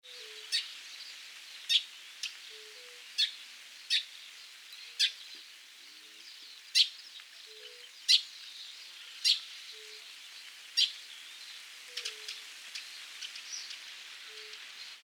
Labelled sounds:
Eurasian Tree Sparrow (Passer montanus)
- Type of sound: call
- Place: Farm Manor House At The End of the World - Biebrza Valley (near Kopytkowo), augustowski, podlaskie, Poland
- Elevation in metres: 110
- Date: 2019-05-19